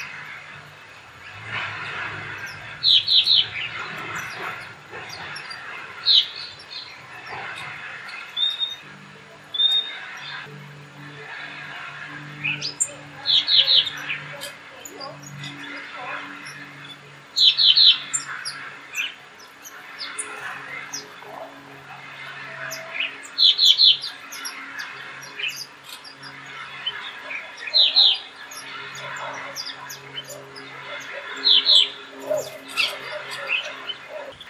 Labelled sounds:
Purple-throated Euphonia (Euphonia chlorotica)